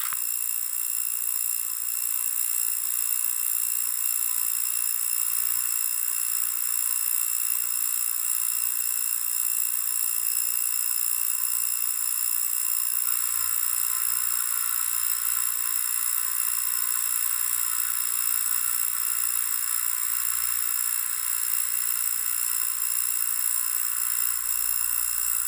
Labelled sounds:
Roesel’s Bush-cricket (Roeseliana roeselii)
- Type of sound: calling song
- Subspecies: roeselii
- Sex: male
- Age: adult
- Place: Bayern, Dollnstein bei Eichstätt, Germany
- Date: 1978-08-24 09:00
- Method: studio recording
- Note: Filename: mero7802.wav; tape no.: U6r.; (corrected collection date, was 1978-08-29)